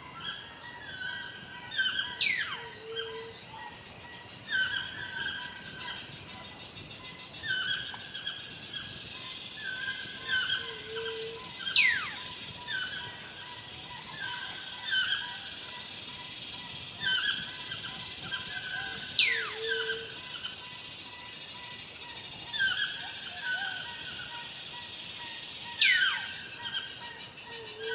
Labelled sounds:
Crested Guan (Penelope purpurascens)
- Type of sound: call